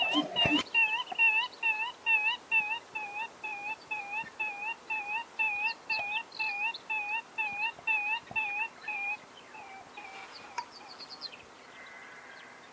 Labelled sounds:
Red-chested Flufftail (Sarothrura rufa)
- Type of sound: call
- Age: adult
- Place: City of Matlosana (near Klerksdorp), Southern DC, North West, South Africa
- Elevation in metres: 1400
- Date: 2021-06-19 09:30